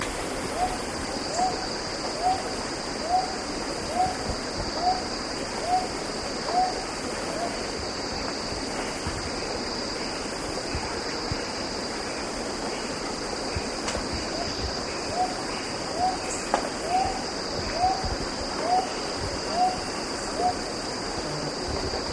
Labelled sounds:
Sultan's Cuckoo-Dove (Macropygia doreya)
- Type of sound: song
- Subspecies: doreya
- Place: Darnell Ridge, Freeport, Papua, Indonesia
- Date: 2002-04-11 08:23